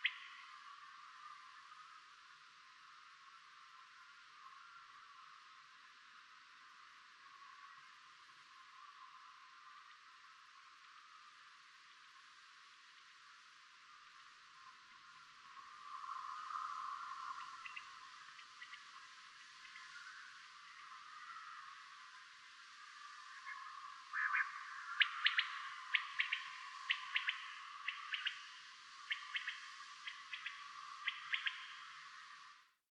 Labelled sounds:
Common Quail (Coturnix coturnix)
- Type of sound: song